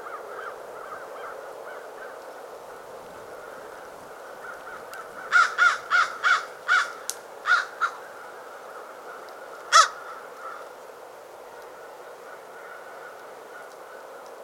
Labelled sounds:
American Crow (Corvus brachyrhynchos)
- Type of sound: call